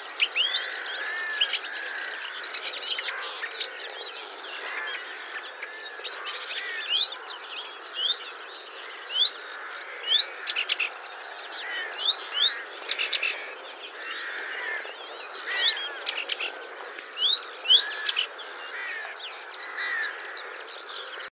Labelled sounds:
Marsh Warbler (Acrocephalus palustris)
- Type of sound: song